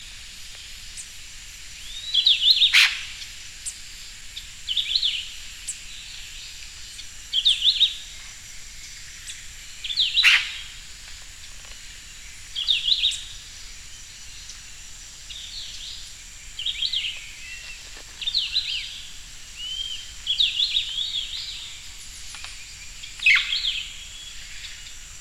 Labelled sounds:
Dusky-capped Greenlet (Pachysylvia hypoxantha)
- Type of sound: song
- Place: Gareno Lodge, Napo, Ecuador
- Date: 2006-02-18 09:00
- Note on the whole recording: ID certainty 100%. (Archiv. tape 193 side A track 38 seq. A)